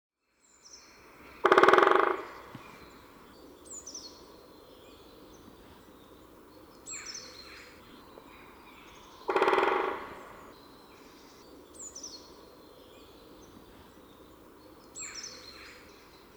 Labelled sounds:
Great Spotted Woodpecker (Dendrocopos major)
- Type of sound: drumming
- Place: Stange, Hedmark, Norway
- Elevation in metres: 150
- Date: 2020-02-15 09:51